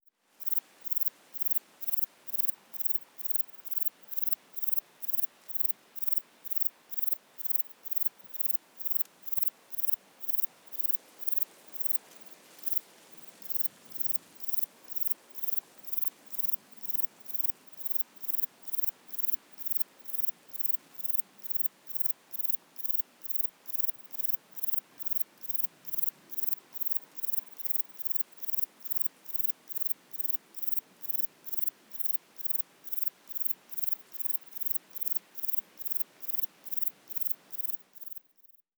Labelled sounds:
Grey Bush-Cricket (Platycleis albopunctata)
- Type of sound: calling song
- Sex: male
- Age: adult
- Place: Plaigne, Aude, Occitanie, France
- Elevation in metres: 280
- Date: 2022-08-03 21:15